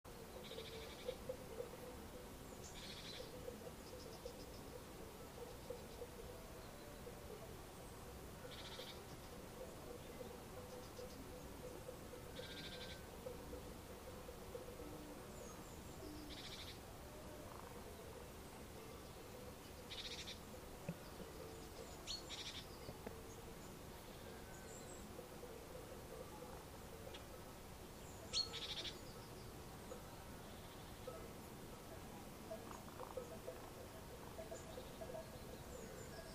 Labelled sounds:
Great Tit (Parus major)
- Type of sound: call
- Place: castillo de las guardas, sevilla, andalucía, Spain
- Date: 2014-10-03